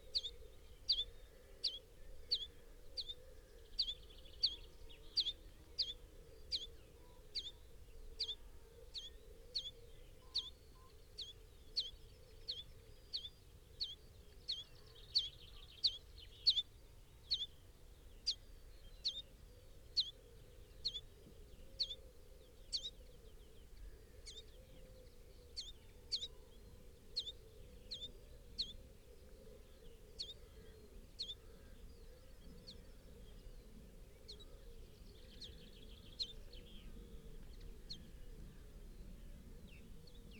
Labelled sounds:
Common Linnet (Linaria cannabina)
- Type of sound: call